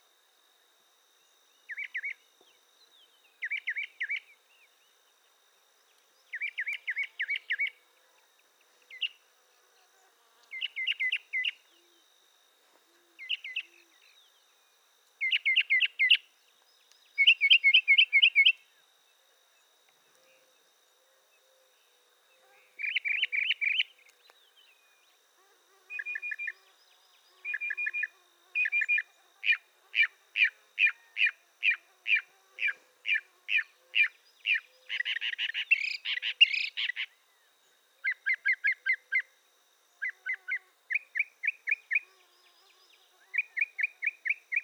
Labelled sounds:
Northern Mockingbird (Mimus polyglottos)
- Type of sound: song